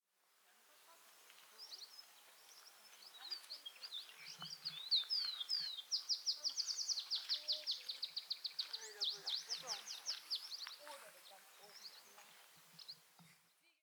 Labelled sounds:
Atlantic Canary (Serinus canaria)
- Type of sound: song
- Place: Abona (near Vilaflor), Santa Cruz de Tenerife, Canarias, Spain
- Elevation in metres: 1600
- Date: 2016-04-09 15:30